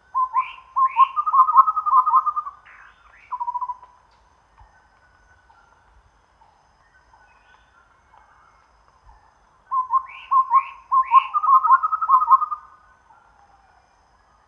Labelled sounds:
Chestnut-rumped Babbler (Stachyris maculata)
- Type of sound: song